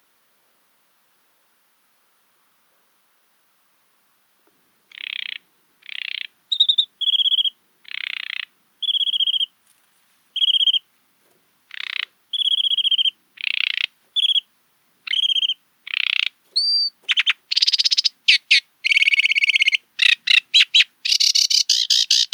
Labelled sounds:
Sedge Warbler (Acrocephalus schoenobaenus)
- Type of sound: song
- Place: Kampen, Kampen, Overijssel, Netherlands
- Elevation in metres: 0
- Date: 2019-07-10 07:04